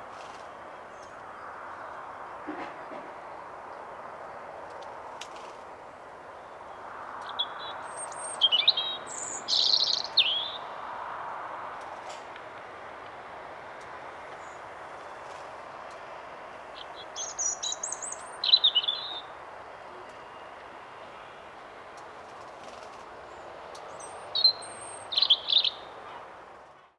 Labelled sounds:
European Robin (Erithacus rubecula)
- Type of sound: song